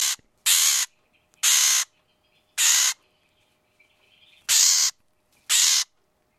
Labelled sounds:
Eurasian Reed Warbler (Acrocephalus scirpaceus)
- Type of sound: alarm call
- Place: Bloemendaal, Bloemendaal, North Holland, Netherlands
- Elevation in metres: 10
- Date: 2012-08-24 10:00